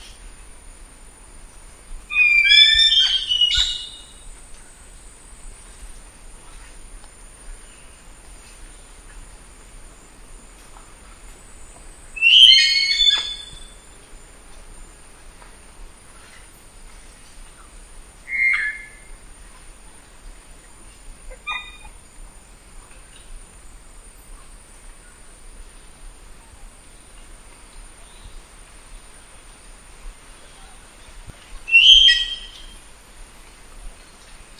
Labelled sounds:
White-bellied Parrot (Pionites leucogaster)
- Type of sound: call
- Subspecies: xanthurus
- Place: Mato Grosso; Rio Cristalino, near Cristalino Jungle Lodge; canopy tower, Brazil
- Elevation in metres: 240
- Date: 2013-11-22 11:00